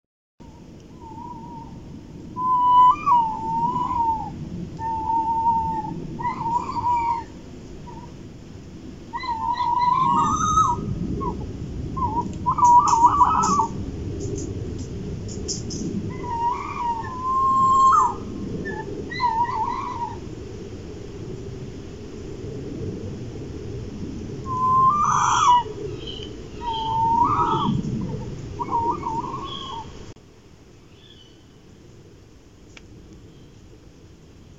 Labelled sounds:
Tawny Owl (Strix aluco)
- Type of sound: call, duet, song, subsong
- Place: Recoaro Terme, Province of Vicenza, Veneto, Italy
- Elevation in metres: 900
- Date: 2021-09-18 21:30